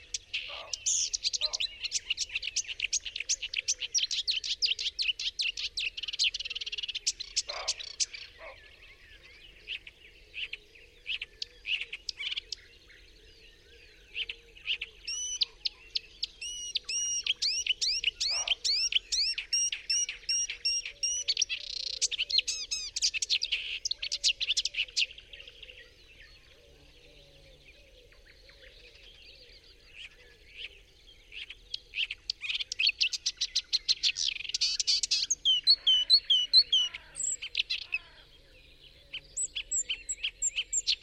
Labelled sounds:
Marsh Warbler (Acrocephalus palustris)
- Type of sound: song